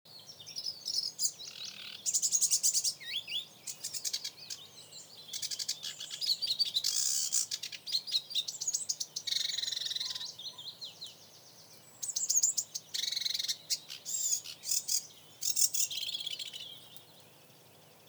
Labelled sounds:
Sedge Warbler (Acrocephalus schoenobaenus)
- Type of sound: song
- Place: Clonberton, Meath, County Meath, Ireland
- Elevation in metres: 30
- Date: 2022-04-29 09:00
- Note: *AudioMoth Recording *Small pond with reedbeds, next to large lake